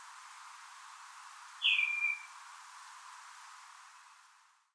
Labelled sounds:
Common Redshank (Tringa totanus)
- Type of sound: call, flight call, nocturnal flight call
- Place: tuin Guus, Laplacestraat Amsterdam, Netherlands
- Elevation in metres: 0
- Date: 2023-06-03 04:13
- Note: high pass filter 888, some normalizing performed